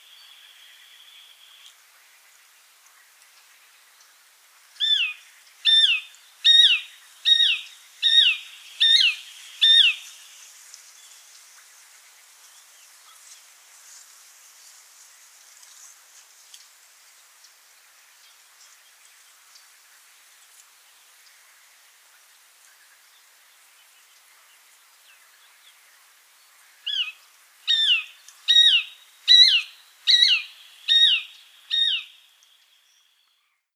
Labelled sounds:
Shikra (Accipiter badius)
- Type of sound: call